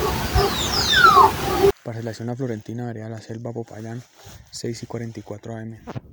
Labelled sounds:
Crested Oropendola (Psarocolius decumanus)
- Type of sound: song
- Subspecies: melanterus
- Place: Vereda La Selva, Popayán, Cauca, Colombia
- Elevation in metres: 1860
- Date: 2020-05-09 07:00
- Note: El audio fue editado